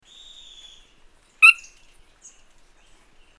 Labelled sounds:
Long-tailed Tapaculo (Scytalopus micropterus)
- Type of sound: call
- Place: Santa Cecilia track, above Paquisha, Zamora-Chinchipe, Ecuador
- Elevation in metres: 1800
- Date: 2011-08-08 12:55
- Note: natural vocalization